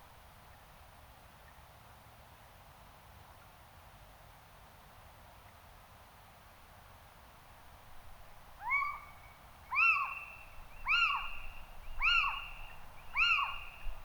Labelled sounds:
Little Owl (Athene noctua)